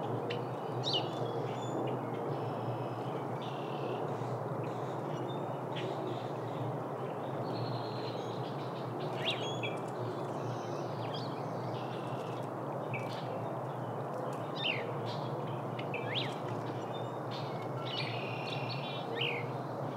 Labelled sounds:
Plumbeous Vireo (Vireo plumbeus)
- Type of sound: song